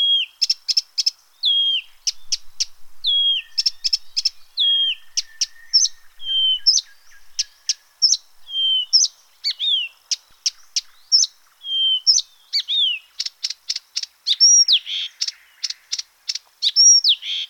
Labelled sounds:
Blyth's Reed Warbler (Acrocephalus dumetorum)